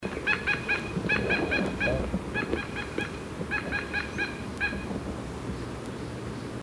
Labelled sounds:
Grey-breasted Mountain Toucan (Andigena hypoglauca)
- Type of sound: call
- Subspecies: lateralis
- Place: Loja: Cajanuma, Ecuador
- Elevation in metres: 2700
- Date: 1991-04-04